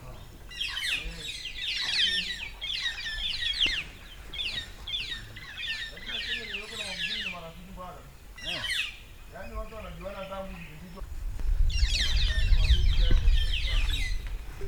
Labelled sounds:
White-headed Buffalo Weaver (Dinemellia dinemelli)
- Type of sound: begging call
- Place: Serengeti, Mara Region, Tanzania
- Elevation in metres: 1500
- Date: 2017-02-14 07:25
- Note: Natural vocalization from three juvenile birds chasing an adult around on the ground for food. Same birds as XC420201